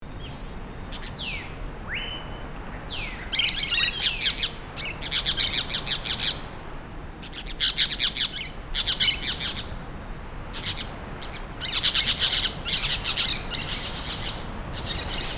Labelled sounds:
Orange-chinned Parakeet (Brotogeris jugularis)
- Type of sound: call
- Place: Guanacaste, Costa Rica
- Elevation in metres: 10
- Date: 2014-07-28 07:30